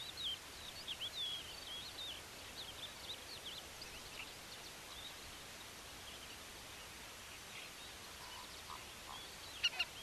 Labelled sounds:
Collared Pratincole (Glareola pratincola)